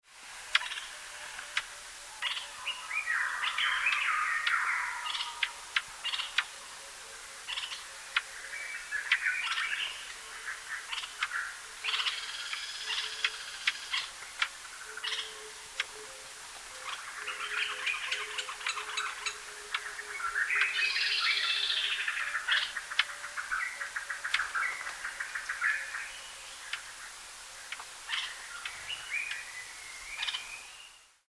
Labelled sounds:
Black-bellied Seedcracker (Pyrenestes ostrinus)
- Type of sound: call
- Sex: female
- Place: Nyachisala Forest, Kakoma, Mwinilunga, Northwestern Province, Zambia
- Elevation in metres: 1400
- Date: 2020-07-03
- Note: Habitat : shrub at forest edge. Metallic clicks, resembling Ring Ouzel calls. Female, huge-billed type